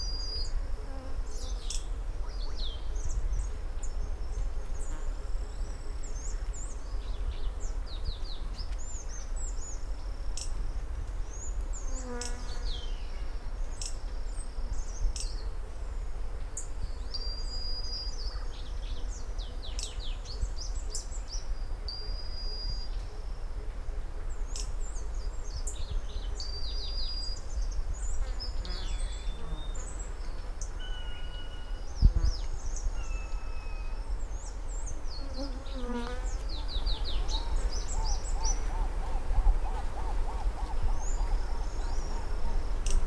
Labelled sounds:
Red-faced Crimsonwing (Cryptospiza reichenovii)
- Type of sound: song